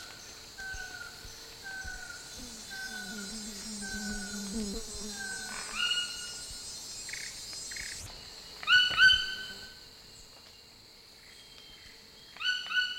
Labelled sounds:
White-throated Toucan (Ramphastos tucanus)